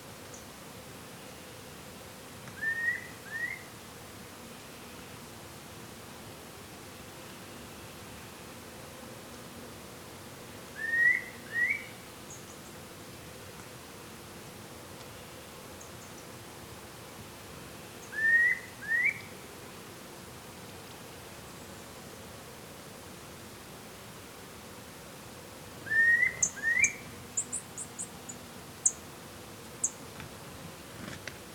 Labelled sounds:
Santa Marta Antpitta (Grallaria bangsi)
- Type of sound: song